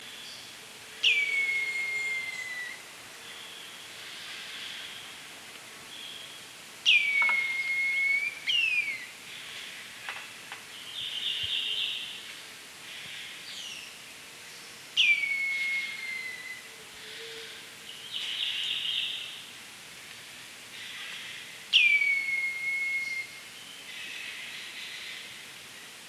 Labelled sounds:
Flammulated Flycatcher (Ramphotrigon flammulatum)
- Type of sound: song
- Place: Barranca el Choncho, Jalisco, Mexico
- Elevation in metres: 200
- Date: 2002-03-29 09:00
- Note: ID certainty 100%. (Archiv. tape 143 side B track 35 seq. C)